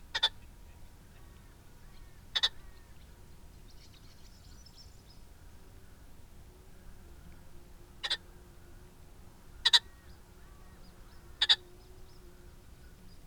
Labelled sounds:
Common Pheasant (Phasianus colchicus)